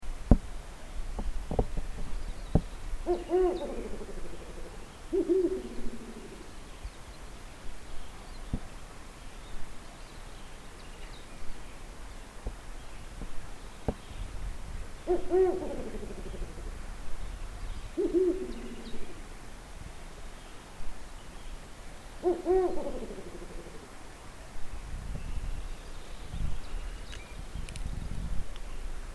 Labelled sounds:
Lesser Horned Owl (Bubo magellanicus)
- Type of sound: song
- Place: Valle Challhuaco, Bariloche (PN Nahuel Huapi), Río Negro, Argentina
- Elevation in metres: 1500
- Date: 2012-11-11 20:30
- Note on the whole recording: BLL 360-25 (Table 2). Lopez-Lanus (en prensa) New species of Bubo according to the bioacustic comparative analysis of Lesser Horned Owl (Bubo magellanicus) and other taxa of the Andes with the subspecies Bubo virginianus in America. Hornero